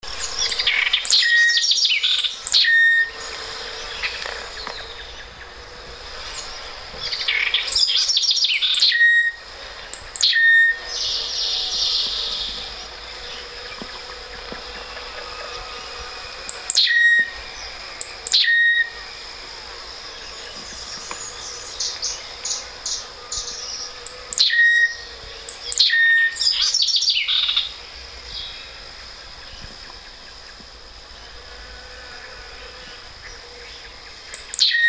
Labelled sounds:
Black-and-white Tanager (Conothraupis speculigera)
- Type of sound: song
- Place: Rumihuilco, Via agua de hierr, Vilacabamba, Ecuador
- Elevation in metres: 1600
- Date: 2000-02-18 08:30